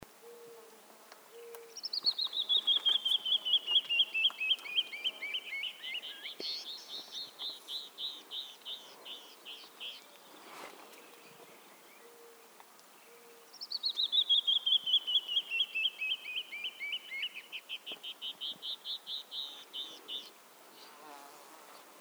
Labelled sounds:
Canyon Wren (Catherpes mexicanus)
- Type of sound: duet, song
- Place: Miller Ranch, Jeff Davis/Presidio Co., TX, United States
- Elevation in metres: 1500
- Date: 2008-05-04 20:45
- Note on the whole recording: Natural song (perhaps between members of a pair?). The presumed male (typical song) was perched on the exhaust vent of an old fort. The presumed female (raspier song) was perched on a rock nearby, then flew past the first bird. The lack of aggressive behavior suggests that they were probably a pair. Old fort on private ranch in dry Chihuahuan desert canyon. After sunset, but light enough to be able to see color still